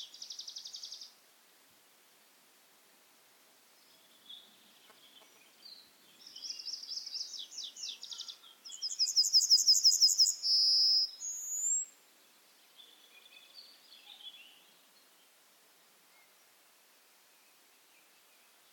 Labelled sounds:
Yellowhammer (Emberiza citrinella)
- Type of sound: song